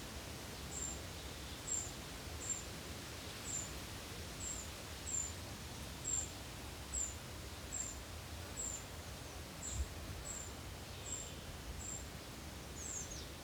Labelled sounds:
Eurasian Wren (Troglodytes troglodytes)
- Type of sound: begging call